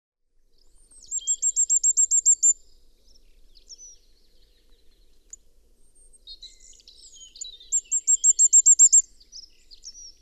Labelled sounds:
Common Firecrest (Regulus ignicapilla)
- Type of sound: call
- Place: Hoge Venen, Liége, Belgium
- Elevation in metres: 500
- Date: 2021-04-20 10:00